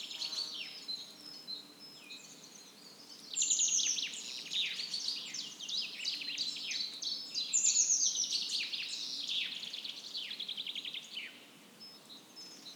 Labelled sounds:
Eurasian Blue Tit (Cyanistes caeruleus)
- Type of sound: call